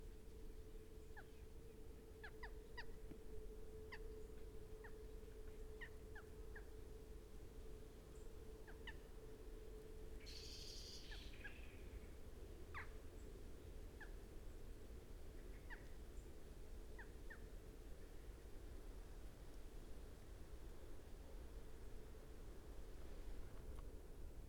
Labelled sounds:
Western Jackdaw (Coloeus monedula)
- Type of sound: call, flight call
- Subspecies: spermologus
- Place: Ryedale District (near West Lutton), North Yorkshire, England, United Kingdom
- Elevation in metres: 100
- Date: 2019-01-05 08:44
- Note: Jackdaw call ... not filtered ... parabolic ... background noise